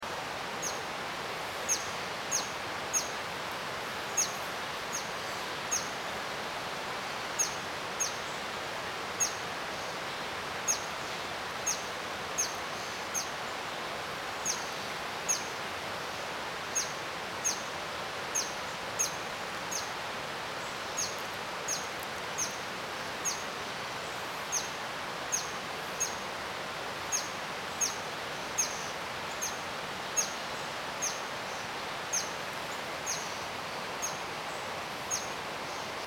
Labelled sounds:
Yellow-bellied Fantail (Chelidorhynx hypoxanthus)
- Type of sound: alarm call
- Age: adult
- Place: Bompu Camp, West Kameg, Arunachal Pradesh, India
- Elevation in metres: 1900
- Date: 2010-12-17 08:00